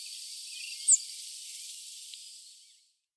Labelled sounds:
Burnished-buff Tanager (Stilpnia cayana)
- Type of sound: flight call
- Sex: male
- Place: Reserva Ecológica de Guapi Açu (REGUA), RJ, Brazil
- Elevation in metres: 30
- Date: 2015-09-12 09:30